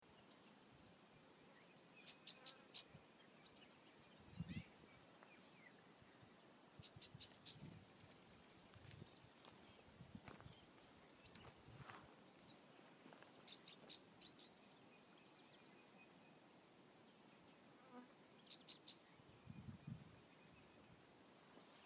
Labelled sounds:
Slaty-backed Thornbill (Acanthiza robustirostris)
- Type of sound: alarm call
- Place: Ularring, Western Australia, Australia
- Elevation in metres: 460
- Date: 2013-03-19 10:00
- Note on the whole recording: Recorded on an iPhone & unedited. Slaty-backed Thornbill alarm/contact 'jub-jub' call, this is more commonly heard when following the birds than XC165016. Habitat: Acacia aneura dominated shrubland. In company of Chestnut-rumped Thornbills which are audible in the background. Actively feeding and flitting around in the upper canopy